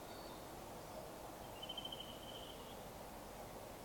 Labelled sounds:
Little Grebe (Tachybaptus ruficollis)
- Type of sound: nocturnal flight call
- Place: Great Britain (near Highbridge), Somerset, England, United Kingdom
- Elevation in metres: 10
- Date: 2020-05-11 04:12
- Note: Cold but clear night with very little wind